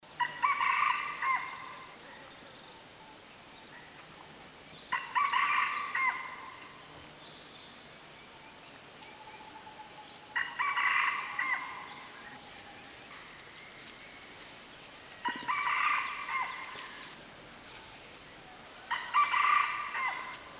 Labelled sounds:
Red Junglefowl (Gallus gallus)
- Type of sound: call
- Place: Kanha National Park, Balaghat, Madhya Pradesh, India
- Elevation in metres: 650
- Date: 2009-05-29 07:30